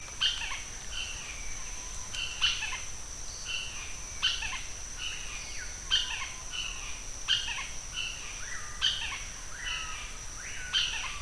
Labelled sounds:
Ruddy Spinetail (Synallaxis rutilans)
- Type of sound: song
- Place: Carajás, Aguas Claras area, Pará, Brazil
- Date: 2005-01-20 14:00
- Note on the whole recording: ID certainty 100%. (Archiv. tape 356 side B track 31 seq. A)